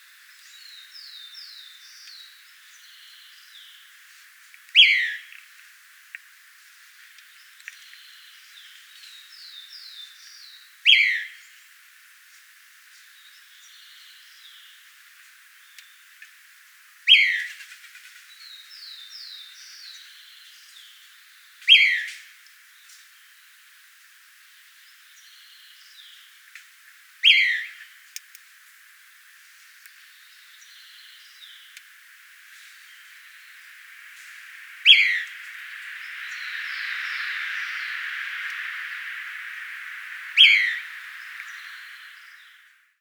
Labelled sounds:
Chilean Elaenia (Elaenia chilensis)
- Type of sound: begging call